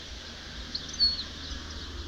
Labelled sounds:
European Goldfinch (Carduelis carduelis)
- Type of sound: call
- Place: Majorca (near Inca), Illes Balears, Illes Balears, Spain
- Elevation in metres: 140
- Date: 2020-04-16 18:00